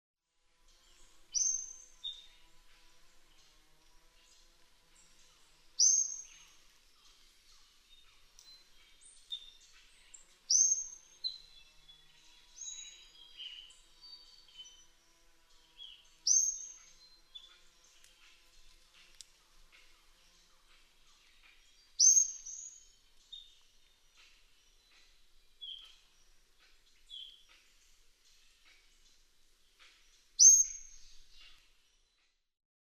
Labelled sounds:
Yellowish Flycatcher (Empidonax flavescens)
- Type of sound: call
- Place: Rey Tepepul, Sololá, Guatemala
- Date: 2024-02-12 10:00